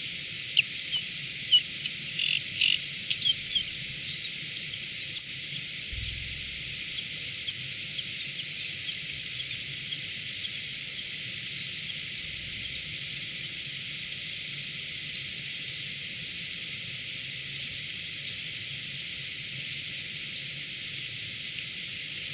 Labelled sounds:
White-throated Dipper (Cinclus cinclus)